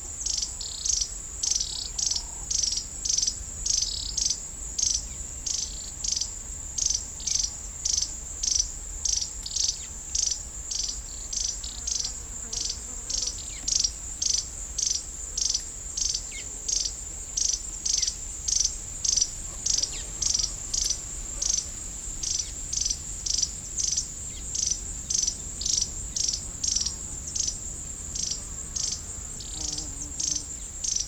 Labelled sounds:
Long-billed Crombec (Sylvietta rufescens)
- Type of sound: call